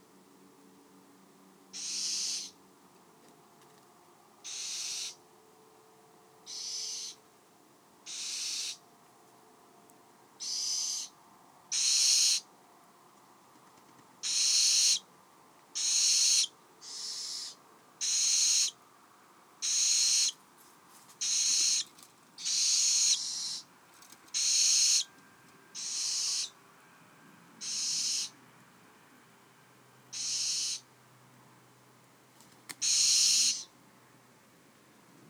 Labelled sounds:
Little Owl (Athene noctua)
- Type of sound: begging call